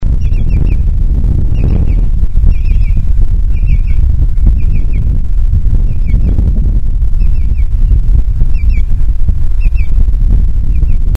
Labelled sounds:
Lesser Yellowlegs (Tringa flavipes)
- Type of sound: song
- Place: Parque Natural Sumapaz, Laguna de Chisaca, Colombia
- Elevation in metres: 3800
- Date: 2011-08-15 08:00